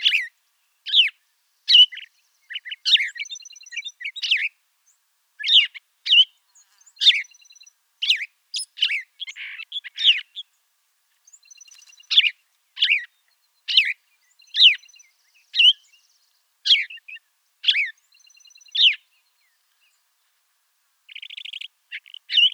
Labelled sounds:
Grey Vireo (Vireo vicinior)
- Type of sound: song